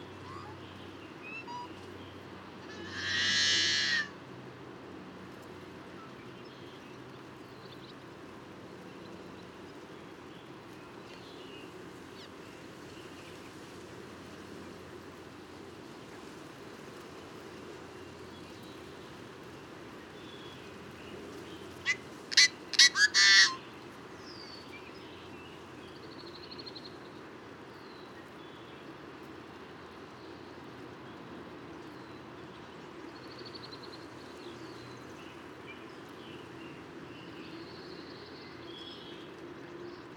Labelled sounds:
Yellow-headed Blackbird (Xanthocephalus xanthocephalus)